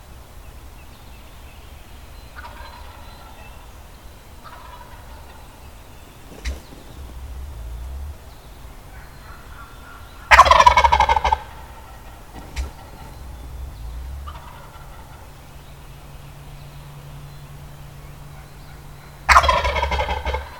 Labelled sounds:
Wild Turkey (Meleagris gallopavo)
- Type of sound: song
- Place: McMaster Conservation Corridor (near Hamilton), Hamilton Division, Ontario, Canada
- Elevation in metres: 110
- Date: 2020-05-03 04:30